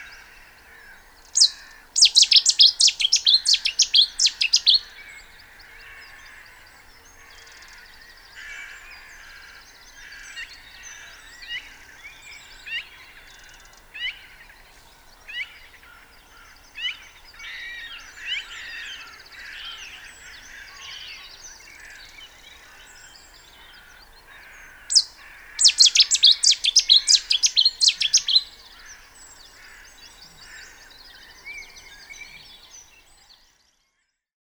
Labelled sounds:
Cetti's Warbler (Cettia cetti)
- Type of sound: song